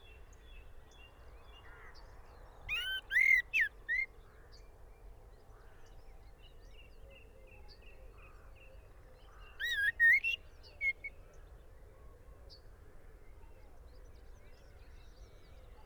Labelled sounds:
Common Blackbird (Turdus merula)
- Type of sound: song
- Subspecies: merula
- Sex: male
- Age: adult
- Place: Ryedale District, (near Helperthorpe), North Yorkshire, England, United Kingdom
- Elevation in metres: 80
- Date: 2020-04-04 07:38